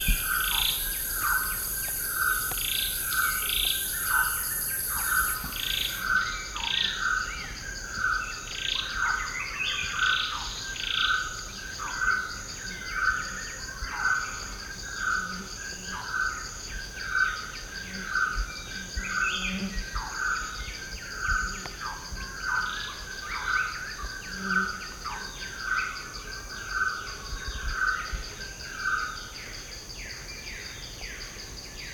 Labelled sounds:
Green-legged Partridge (Tropicoperdix chloropus)
- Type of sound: call
- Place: Boeng Char, Sambour, Kratié Province, Cambodia
- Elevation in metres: 60
- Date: 2018-05-13 09:00